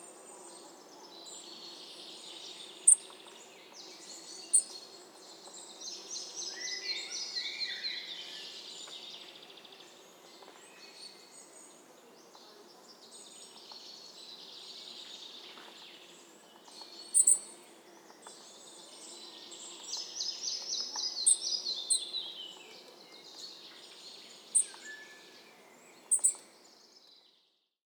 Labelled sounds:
European Robin (Erithacus rubecula)
- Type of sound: begging call